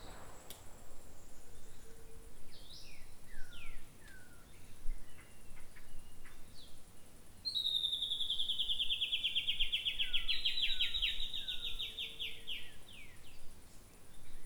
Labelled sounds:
White-bellied Antbird (Myrmeciza longipes)
- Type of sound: song